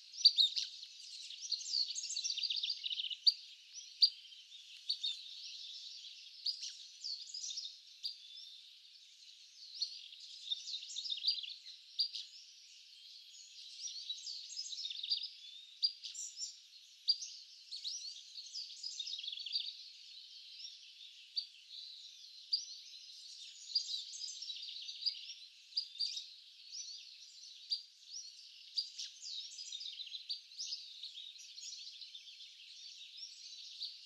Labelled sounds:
Hammond's Flycatcher (Empidonax hammondii)
- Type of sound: call